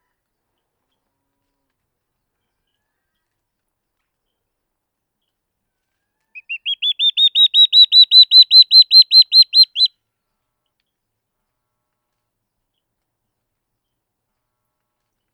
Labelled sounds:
Crescent-faced Antpitta (Grallaricula lineifrons)
- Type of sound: song